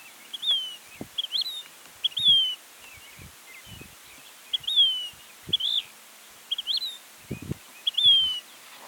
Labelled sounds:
Say's Phoebe (Sayornis saya)
- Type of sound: song
- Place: Dalton Highway, Pump Station 4 access road, North Slope Borough, Alaska, United States
- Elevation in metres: 800
- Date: 2023-05-18 09:00